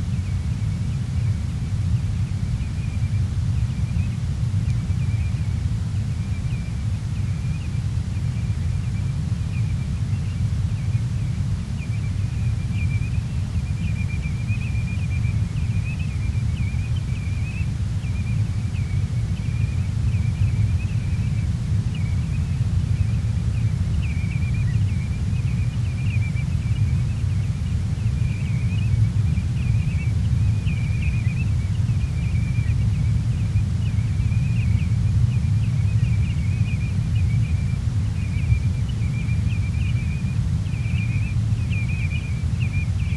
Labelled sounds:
Common Redshank (Tringa totanus)
- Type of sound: nocturnal flight call